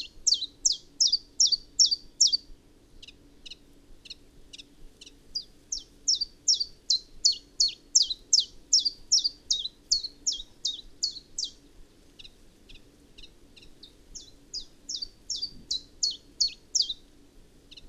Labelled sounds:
Common Chiffchaff (Phylloscopus collybita)
- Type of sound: song